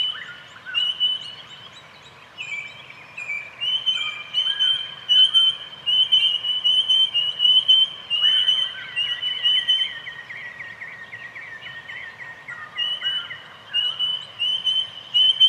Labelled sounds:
Noisy Miner (Manorina melanocephala)
- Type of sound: dawn song